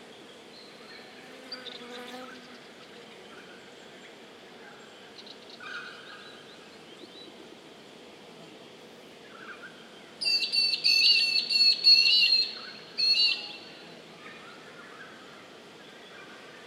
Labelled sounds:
Magpie-lark (Grallina cyanoleuca)
- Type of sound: song